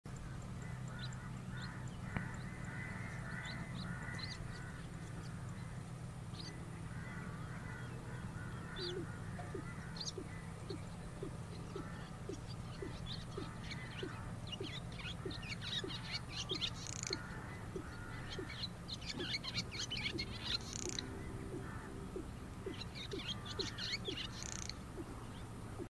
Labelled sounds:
Barn Swallow (Hirundo rustica)
- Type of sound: song
- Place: Sekinchan, Selangor, Malaysia
- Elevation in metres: 10
- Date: 2021-04-17 18:00